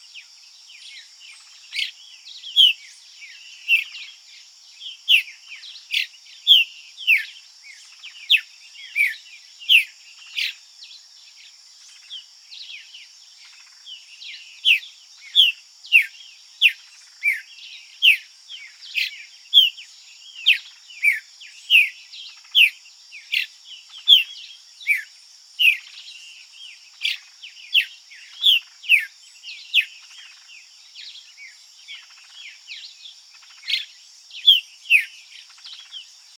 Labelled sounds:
Streaked Saltator (Saltator striatipectus)
- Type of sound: song